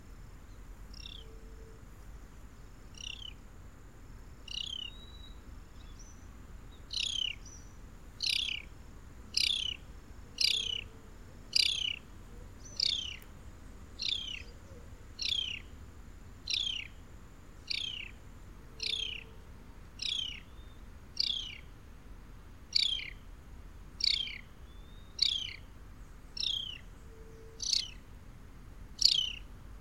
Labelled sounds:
Rufous-sided Crake (Laterallus melanophaius)
- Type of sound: call
- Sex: female, male
- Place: Botucatu, São Paulo, Brazil
- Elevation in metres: 800
- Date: 2019-08-15 11:00